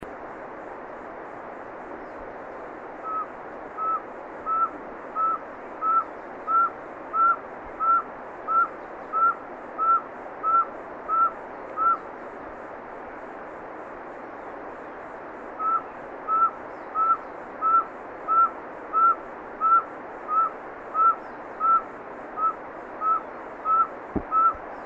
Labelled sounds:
Yungas Pygmy Owl (Glaucidium bolivianum)
- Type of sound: song
- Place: Tariquia, Los Pinos, Tarija, Bolivia
- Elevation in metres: 2600
- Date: 2005-01-21 5:40